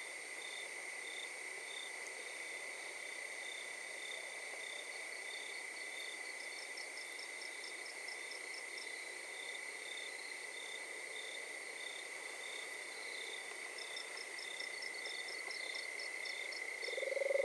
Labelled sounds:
Eastern Screech Owl (Megascops asio)
- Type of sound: song